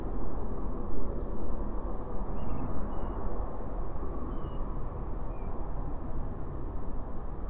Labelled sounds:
European Golden Plover (Pluvialis apricaria)
- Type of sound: nocturnal flight call
- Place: Rosslare Harbour, Wexford, County Wexford, Ireland
- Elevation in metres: 20
- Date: 2022-11-04 21:30
- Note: Caught on nocmig recording